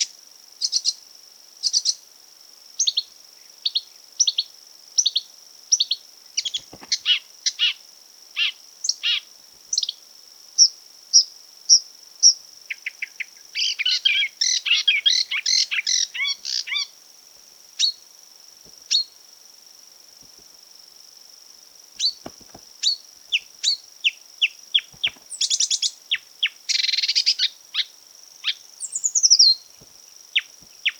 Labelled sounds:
Marsh Warbler (Acrocephalus palustris)
- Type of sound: song